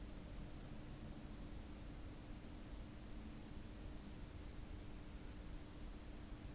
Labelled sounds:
European Robin (Erithacus rubecula)
- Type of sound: flight call
- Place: Culemborg, Culemborg, Gelderland, Netherlands
- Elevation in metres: 0
- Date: 2018-10-08 01:00